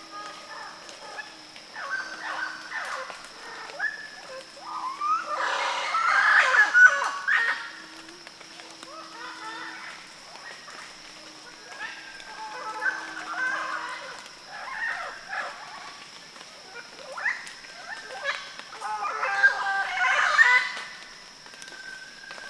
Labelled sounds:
Red-browed Amazon (Amazona rhodocorytha)
- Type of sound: canto